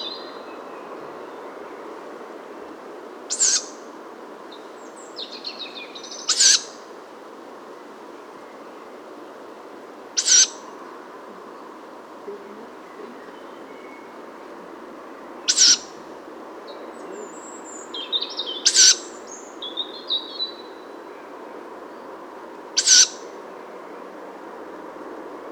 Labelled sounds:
Tawny Owl (Strix aluco)